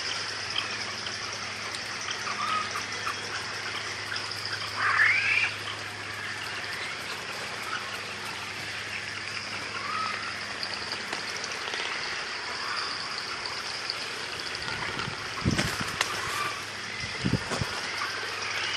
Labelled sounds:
Magnificent Frigatebird (Fregata magnificens)